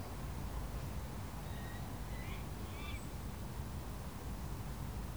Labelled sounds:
Peregrine Falcon (Falco peregrinus)
- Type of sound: begging call, call, dawn song
- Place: North West Leicestershire District (near Ibstock), Leicestershire, England, United Kingdom
- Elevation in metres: 140
- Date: 2022-08-13 04:30
- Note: No modifications to the audio Recorded just before sunrise Tawny Owl?